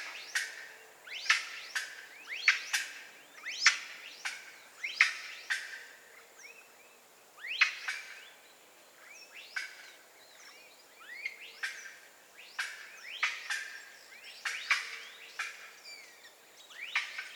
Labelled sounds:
Rufous-bellied Chachalaca (Ortalis wagleri)
- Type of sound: alarm call